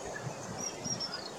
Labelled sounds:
Straneck's Tyrannulet (Serpophaga griseicapilla)
- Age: adult
- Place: Rincón de los Ciervos, Departamento de Artigas, Uruguay
- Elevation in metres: 60
- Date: 2021-08-19 16:00